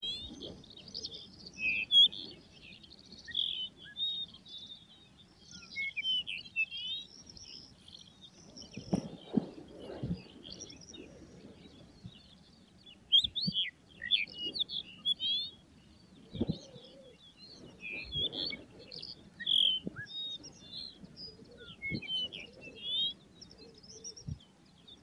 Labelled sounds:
Dupont's Lark (Chersophilus duponti)
- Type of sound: song
- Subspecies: duponti
- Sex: male
- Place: Campo de Belchite (near Belchite), Zaragoza, Aragón, Spain
- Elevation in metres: 260
- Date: 2019-05-20 06:30
- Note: One of seven males heard singing that morning from 6:30 AM until 12:30 PM. Thankfully we did manage to get eyes on one of the males, but the others, despite seeming quite close, kept out of sight